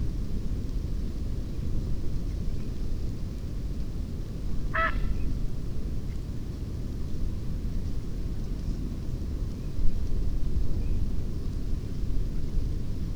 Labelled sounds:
Grey Heron (Ardea cinerea)
- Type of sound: flight call
- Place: Tacumshin Lake (East End), County Wexford, Ireland
- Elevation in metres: 0
- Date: 2023-01-29 06:30
- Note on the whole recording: Close and far flight calls